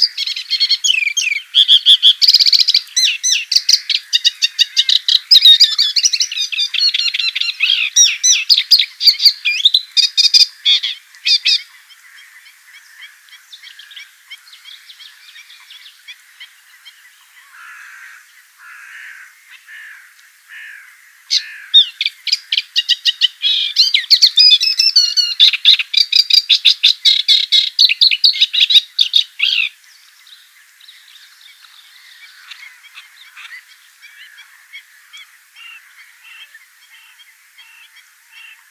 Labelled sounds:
Moustached Warbler (Acrocephalus melanopogon)
- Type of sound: song